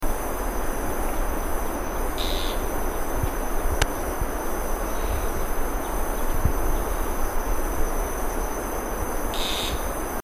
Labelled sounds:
Golden-winged Manakin (Masius chrysopterus)
- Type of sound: lekking call?
- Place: Afluente, San Martin, Peru
- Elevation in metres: 1450
- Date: 2006-09-24 15:00
- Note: Bird(-s) not seen